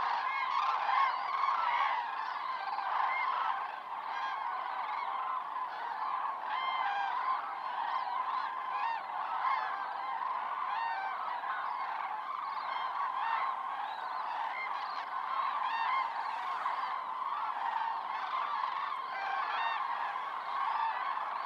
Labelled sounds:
Common Crane (Grus grus)